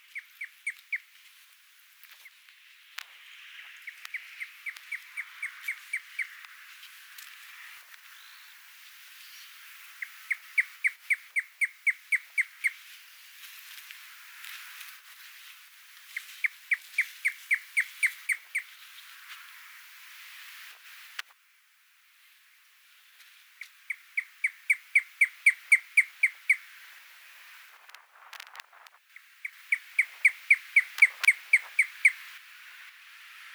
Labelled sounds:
Sandy Gallito (Teledromas fuscus)
- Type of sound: call